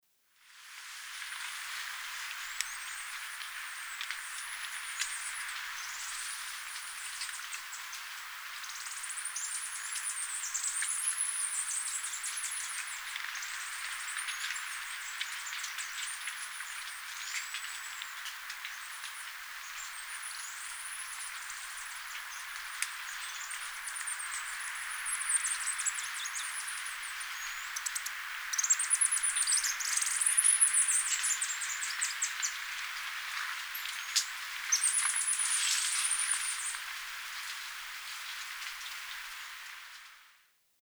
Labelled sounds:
Rainbow Starfrontlet (Coeligena iris)
- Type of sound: flight call
- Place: Bosque Paja Blanca, Chota, Cajamarca, Peru
- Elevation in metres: 2900
- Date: 2008-08-07 10:30